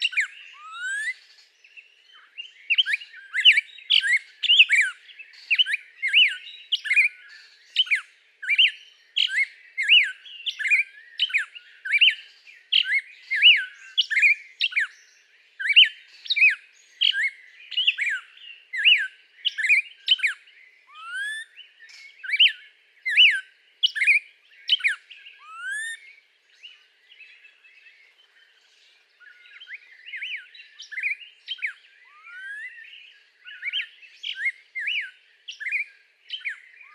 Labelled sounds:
Yellow Grosbeak (Pheucticus chrysopeplus)
- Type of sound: song